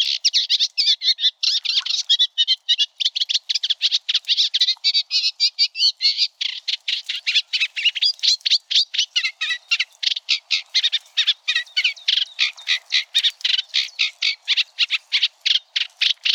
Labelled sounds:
Eurasian Reed Warbler (Acrocephalus scirpaceus)
- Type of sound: song